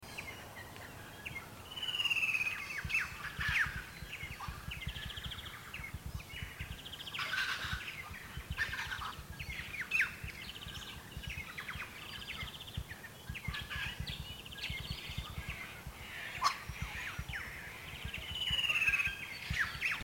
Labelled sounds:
Fan-tailed Cuckoo (Cacomantis flabelliformis)
- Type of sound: song
- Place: Rhyll, Bass Coast Shire, Victoria, Australia
- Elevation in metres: 40
- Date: 2022-03-13 08:00
- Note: A bird calling twice from trees at the entrance to the park